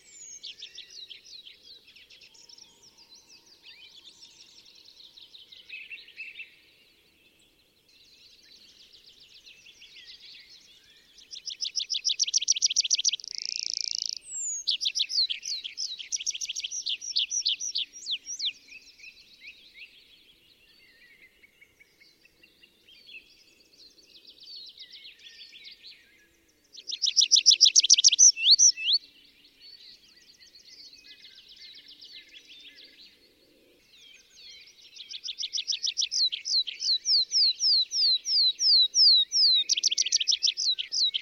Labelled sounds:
Tree Pipit (Anthus trivialis)
- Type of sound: song